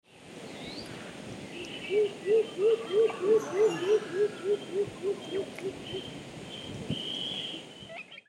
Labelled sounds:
Orange-fronted Fruit Dove (Ptilinopus aurantiifrons)
- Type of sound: song
- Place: Lake Warangai, East Sepik Province, Papua New Guinea
- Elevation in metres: 45
- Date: 2010-06-14 17:25
- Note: In seasonally flooded Barringtonia/Neonauclea woodland at the edge of Lake Warangai